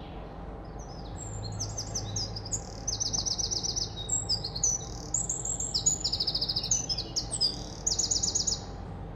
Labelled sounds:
Eurasian Wren (Troglodytes troglodytes)
- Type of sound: song
- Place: Yaremchans'ka city council (near Vorokhta), Ivano-Frankivs'ka oblast, Ukraine
- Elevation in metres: 800
- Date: 2019-06-13 09:00